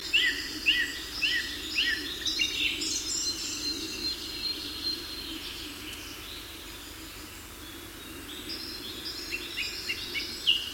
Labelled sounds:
Song Thrush (Turdus philomelos)
- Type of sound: song
- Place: Vourey, France
- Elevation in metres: 185
- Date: 2006-04-25